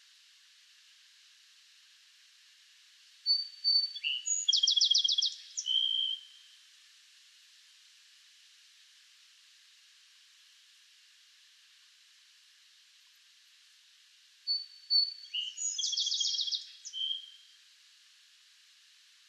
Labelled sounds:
Song Sparrow (Melospiza melodia)
- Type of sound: song